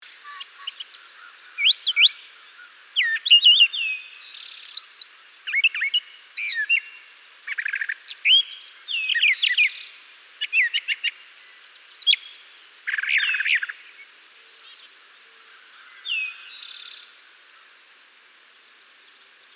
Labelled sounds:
Brown Thrasher (Toxostoma rufum)
- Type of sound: song
- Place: Afton State Park, Washington County, Minnesota, United States
- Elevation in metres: 240
- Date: 2016-06-05 6:54
- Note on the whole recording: Singing from woodland along a trail at the edge of the prairie. Clear and cool morning